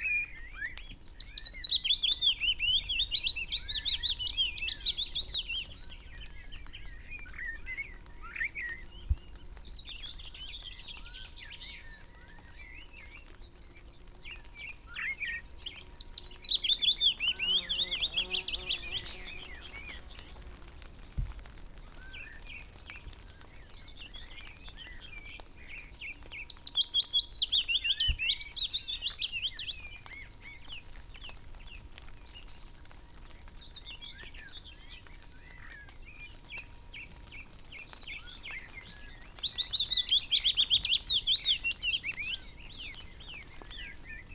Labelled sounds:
Common Blackbird (Turdus merula)
- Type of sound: song